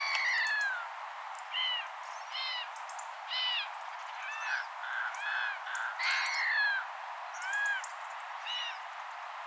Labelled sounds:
Black-headed Gull (Chroicocephalus ridibundus)
- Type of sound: call, song
- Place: Vila Nova de Cacela (near Tavira), Vila Real de Santo António, Faro, Portugal
- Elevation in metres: 0
- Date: 2019-10-27 08:27